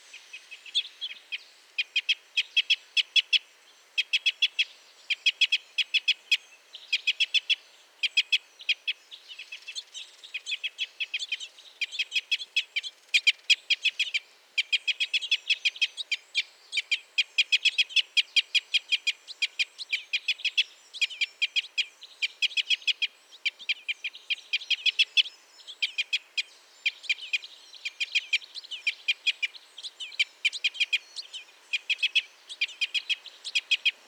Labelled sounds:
Red Crossbill (Loxia curvirostra)